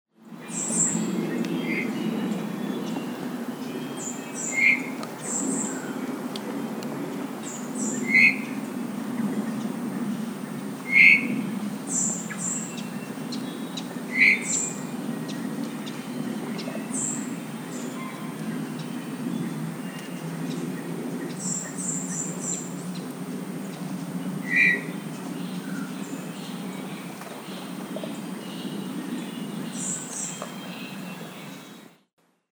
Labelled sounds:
Ruddy-capped Nightingale-Thrush (Catharus frantzii)
- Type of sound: call
- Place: Oaxaca-Tuxtepec Highway, above Valle Nacional, Oaxaca, Mexico
- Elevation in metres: 1600
- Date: 2017-12-23 07:00
- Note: Hermit Thrush and Veery-like "rhee?" calls in response to playback from several unseen birds near ground in subtropical cloudforest. Too early to see much in the understory, but movement near ground noted